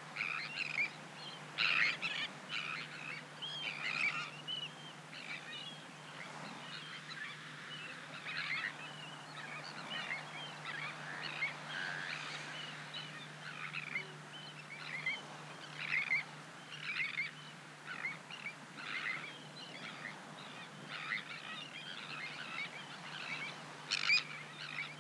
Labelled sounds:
Sandwich Tern (Thalasseus sandvicensis)
- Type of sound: flight call